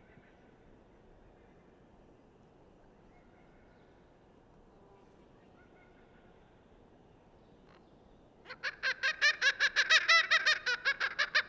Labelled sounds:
Maroon-fronted Parrot (Rhynchopsitta terrisi)
- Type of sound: call